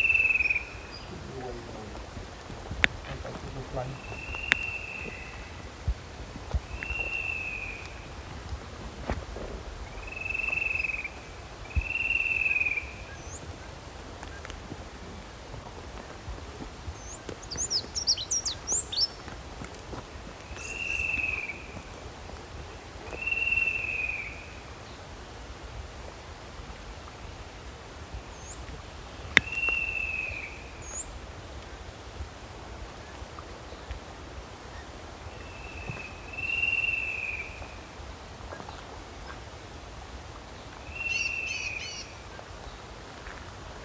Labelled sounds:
Fan-tailed Cuckoo (Cacomantis flabelliformis)
- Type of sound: song